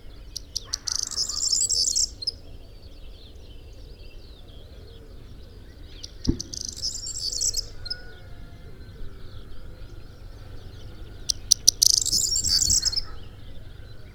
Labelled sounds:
Corn Bunting (Emberiza calandra)
- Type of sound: song